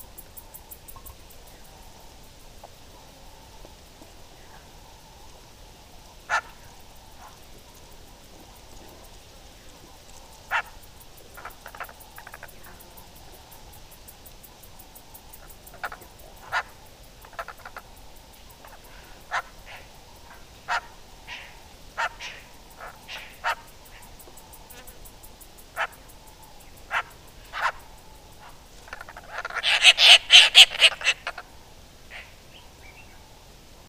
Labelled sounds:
Lilac-breasted Roller (Coracias caudatus)
- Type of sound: call